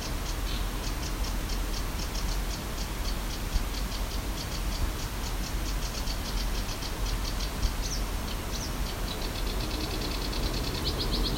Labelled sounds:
Sedge Warbler (Acrocephalus schoenobaenus)
- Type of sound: song